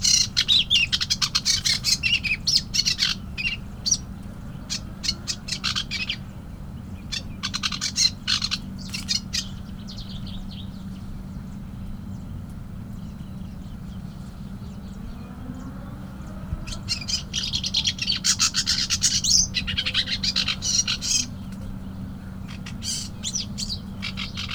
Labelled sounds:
Sedge Warbler (Acrocephalus schoenobaenus)
- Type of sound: song